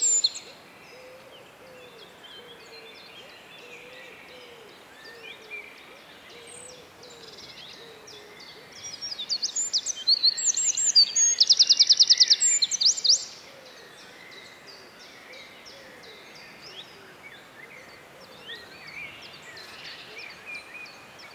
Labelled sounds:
Eurasian Wren (Troglodytes troglodytes)
- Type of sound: song